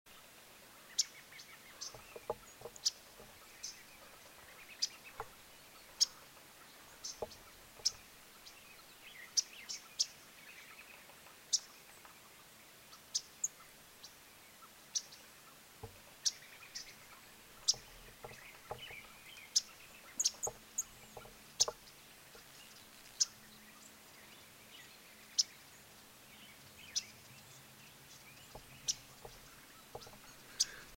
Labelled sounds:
Myrtle Warbler (Setophaga coronata)
- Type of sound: call
- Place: Seven Springs Group Campground, Maricopa County, Arizona, United States
- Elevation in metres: 1000
- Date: 2014-11-25 12:25